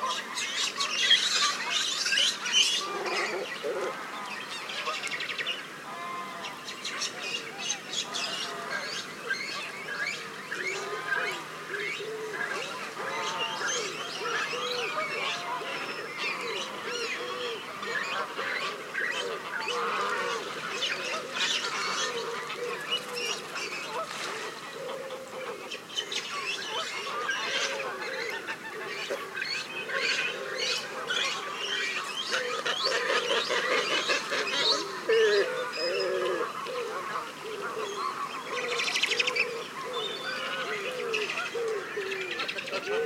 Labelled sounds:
Great Cormorant (Phalacrocorax carbo)
- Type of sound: call